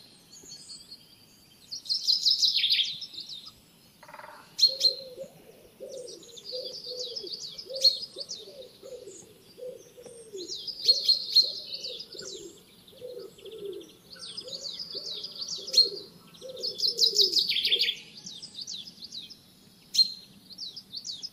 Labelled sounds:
Common Chaffinch (Fringilla coelebs)